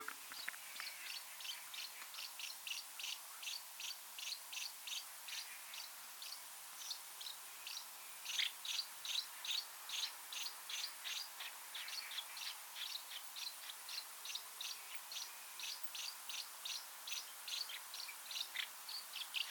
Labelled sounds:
Common House Martin (Delichon urbicum)
- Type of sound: begging call, call
- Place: Rodersdorf, Switzerland
- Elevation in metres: 380
- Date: 2022-08-28 20:45